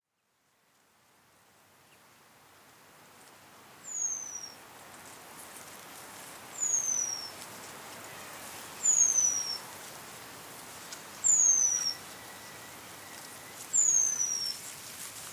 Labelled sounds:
Eurasian Penduline Tit (Remiz pendulinus)
- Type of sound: song
- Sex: male
- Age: adult
- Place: Pannerden, Zevenaar, Gelderland, Netherlands
- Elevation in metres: 10
- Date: 2016-04-19 14:39
- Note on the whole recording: calling whilst sitting in a half-built nest